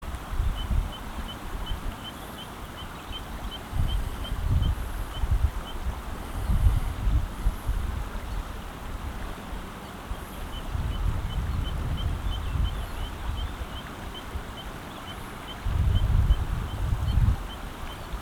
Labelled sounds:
Little Ringed Plover (Charadrius dubius)
- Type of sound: alarm call
- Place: Casoli, Provincia di Chieti, Abruzzo, Italy
- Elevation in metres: 90
- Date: 2017-06-25 12:00